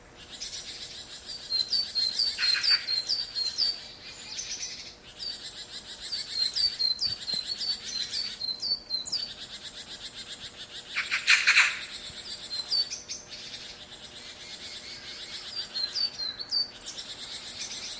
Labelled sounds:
Coal Tit (Periparus ater)
- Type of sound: song
- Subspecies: insularis
- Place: Pohang-si, Gyeongsangbuk-do, South Korea
- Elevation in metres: 120
- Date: 2014-10-19 09:00